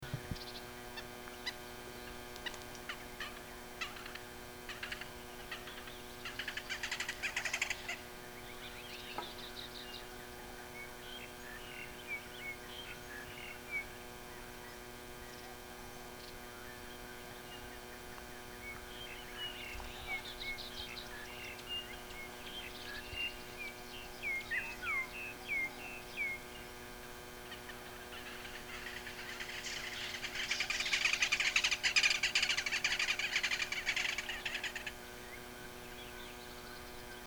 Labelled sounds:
Black-headed Woodpecker (Picus erythropygius)
- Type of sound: call, song
- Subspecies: erythropygius
- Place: Prey Srorng Community Forest, Oddar Meanchey Province, Cambodia
- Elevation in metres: 60
- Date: 2010-11-19 06:35